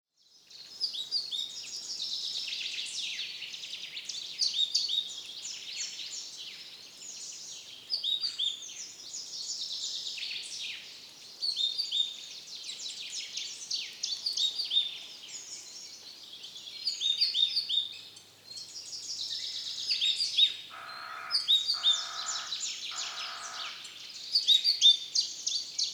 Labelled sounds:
Great Tit (Parus major)
- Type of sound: call
- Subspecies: intermedius
- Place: Darkesh, Maneh Va Samalqan, North Khorasan Province, Iran
- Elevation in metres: 1600
- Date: 2022-04-30 06:15